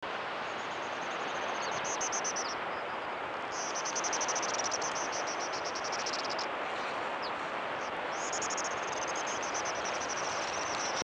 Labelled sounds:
Andean Swift (Aeronautes andecolus)
- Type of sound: flight call
- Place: Quebrada Molino en Quiñota, Chumbivilcas - Cusco, Peru
- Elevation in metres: 3500
- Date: 2008-11-20 09:00